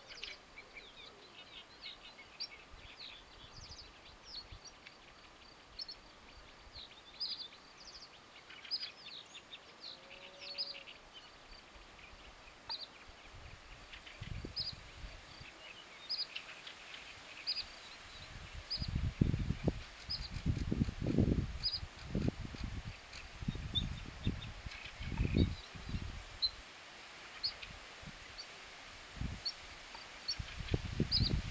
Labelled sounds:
Bluethroat (Luscinia svecica)